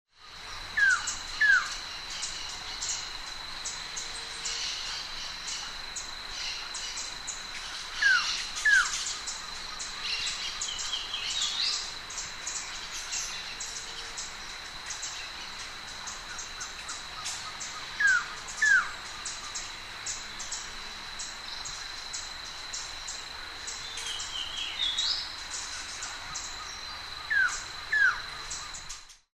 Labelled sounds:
Collared Trogon (Trogon collaris)
- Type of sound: song
- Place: RNP Los Tarrales, Suchitepéquez, Guatemala
- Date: 2024-02-11 07:00